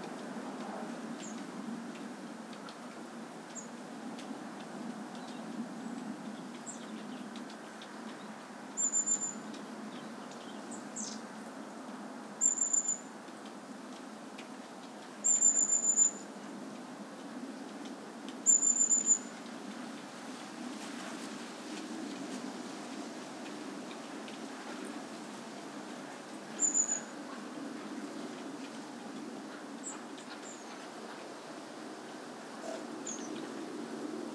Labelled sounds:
Long-tailed Tit (Aegithalos caudatus)
- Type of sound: call